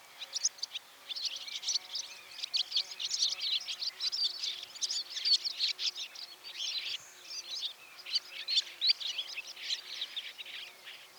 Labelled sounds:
Barn Swallow (Hirundo rustica)
- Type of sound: flight call
- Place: Arrondissement de Montbard (near Saint-Euphrône), Côte-d'Or, Bourgogne-Franche-Comté, France
- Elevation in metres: 300
- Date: 2023-07-28 10:00
- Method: in the hand